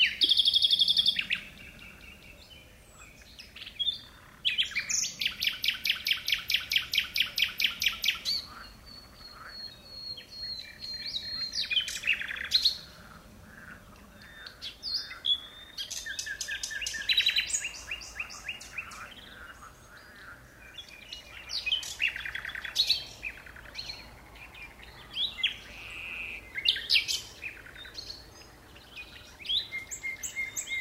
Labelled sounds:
Common Nightingale (Luscinia megarhynchos)
- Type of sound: call